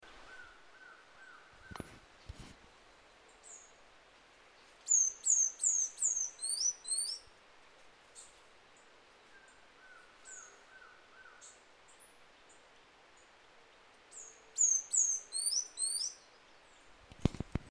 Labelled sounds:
Chestnut-headed Tanager (Thlypopsis pyrrhocoma)
- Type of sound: song
- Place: Argentina Salto del Encantado NP, Argentina
- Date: 2009-10-09 7:00